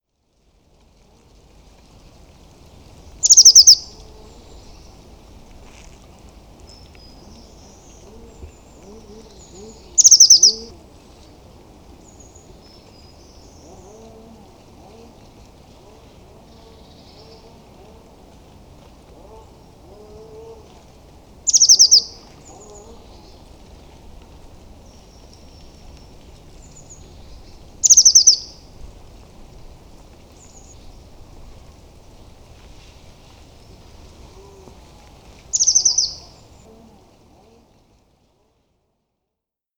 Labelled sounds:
Eurasian Blue Tit (Cyanistes caeruleus)
- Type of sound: call
- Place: Bocchigliero, Province of Cosenza, Calabria, Italy
- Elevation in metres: 1000
- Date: 2022-03-14 11:38